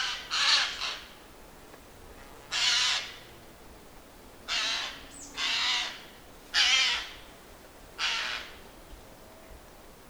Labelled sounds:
Eurasian Jay (Garrulus glandarius)
- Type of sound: call